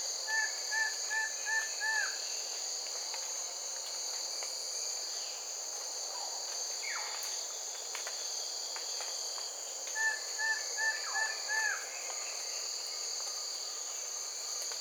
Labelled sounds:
Plain-winged Antshrike (Thamnophilus schistaceus)
- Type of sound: song